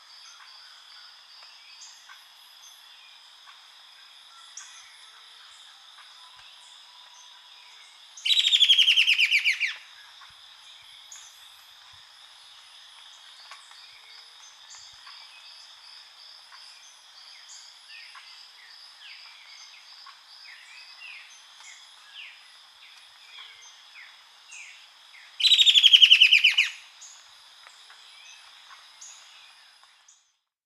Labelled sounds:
Red-billed Scythebill (Campylorhamphus trochilirostris)
- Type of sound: song